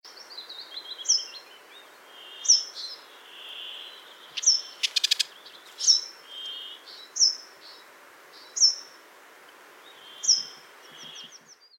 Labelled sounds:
Brambling (Fringilla montifringilla)
- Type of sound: alarm call, song
- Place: Lierne, Trøndelag, Norway
- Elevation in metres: 440
- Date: 2020-06-09 12:25